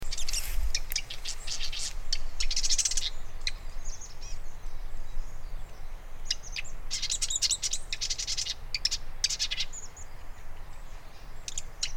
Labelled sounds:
Marsh Wren (Cistothorus palustris)